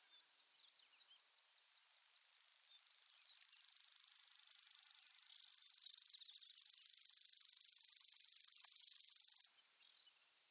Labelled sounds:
Common Grasshopper Warbler (Locustella naevia)
- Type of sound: song
- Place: Lawki Swamp, Biebrza NP, Gm. Trzcianne, moniecki, podlaskie, Poland
- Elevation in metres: 100
- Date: 2020-06-21 06:30